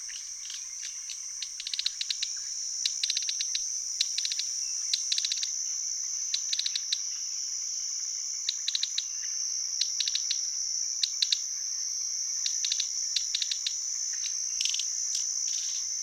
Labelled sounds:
Green Kingfisher (Chloroceryle americana)
- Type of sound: call
- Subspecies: septentrionalis
- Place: Ventanilla, Mazunte, Santa María Tonameca, Oaxaca, Mexico
- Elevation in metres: 60
- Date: 2021-01-12 08:30